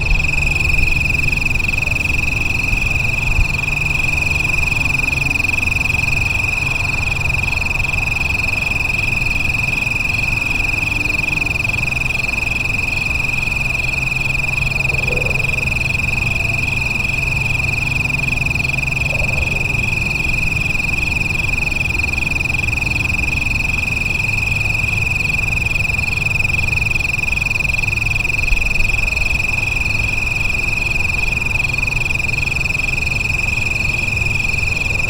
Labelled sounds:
Four-spotted tree cricket (Oecanthus quadripunctatus)
- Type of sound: calling song
- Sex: male
- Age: adult
- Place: Croton Point Park, Croton-on-Hudson, Westchester County, New York, United States
- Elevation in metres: 30
- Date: 2023-09-22 20:50
- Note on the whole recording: Very low and slow due to cold temperature. I notice some variation in pitch (less in pulse rate) between several individuals at this location